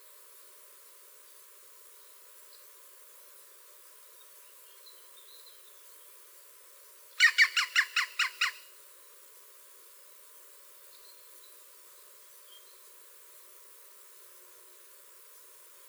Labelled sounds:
European Green Woodpecker (Picus viridis)
- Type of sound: alarm call
- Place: Bobingen / Schwettinger -in Bayern, Germany
- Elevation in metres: 516
- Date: 2018-07-19
- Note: bird is loud -- at a little heath with trees and bushes ...recorded with a cheap chinese audio-spystick, that was fastened there, at a chain-link fence of a afforest area, ....20 cm above ground ... "...so at this place are quite loud to hear various grasshoppers : ...mainly e.g.: upland green grasshopper [Tettigonia cantans] -- & : meadow grasshopper [Pseudochorthippus parallelus, syn.: Chorthippus parallelus] .. -sound was trapped- .. for 3 days --Wednesday 18.07. - Saturday 21.07.2018 -- place: (( KUSApoleWOIDsanktuAT037 )) . -....(( SANKTU-Hege!! )) date/time now: > ... {{starts at Wednesday 18.07.2018 at late evening}} ...till noon Thursday 19.07.2018 the analyze of these birds, so isn't shure...cause all NOT SEEN ! here: background noise can be some times: traffic noise & plane & rodent & rattl of the fence . ... all birds of this timer-session ---heath 07.2018--- see here . ... hearing the sound: .... regulate volume not too loud .... ... plus my former recordings at this place - heath -are here